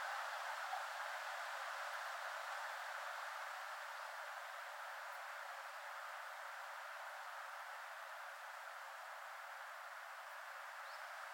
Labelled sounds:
Common Chiffchaff (Phylloscopus collybita)
- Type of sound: call